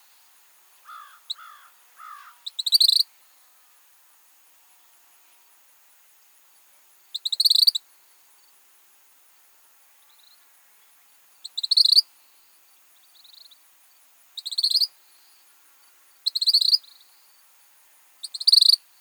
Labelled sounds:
Grey Kingbird (Tyrannus dominicensis)